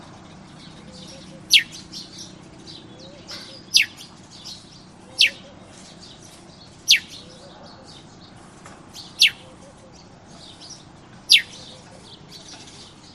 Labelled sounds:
Northern Grey-headed Sparrow (Passer griseus)
- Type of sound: call, song
- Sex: male
- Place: Bujumbura, Buterere, Bujumbura Mairie, Burundi
- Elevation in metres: 800
- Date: 2013-04-15 07:30